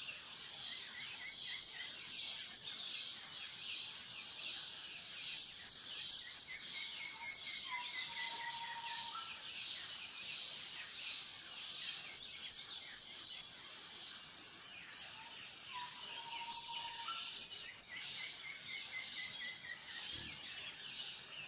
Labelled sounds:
Rufous-tailed Hummingbird (Amazilia tzacatl)
- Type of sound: song